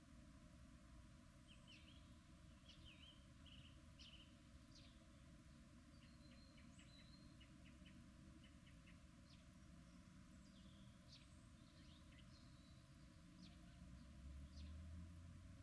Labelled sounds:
Song Thrush (Turdus philomelos)
- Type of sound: song